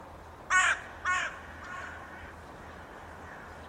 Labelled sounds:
Carrion Crow (Corvus corone)
- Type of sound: flight call
- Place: Brederolaan, Eindhoven, Noord-Brabant, Netherlands
- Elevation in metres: 20
- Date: 2023-02-02 09:45